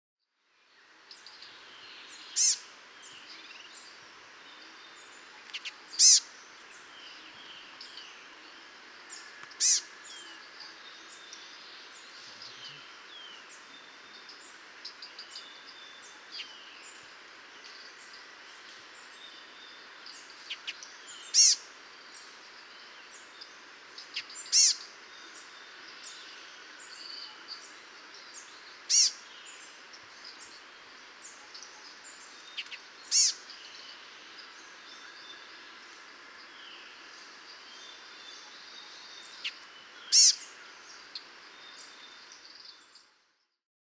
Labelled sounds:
Usambara Double-collared Sunbird (Cinnyris usambaricus)
- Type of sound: call
- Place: Magamba forest reserve, Tanga, Tanzania
- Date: 2019-11-01 16:00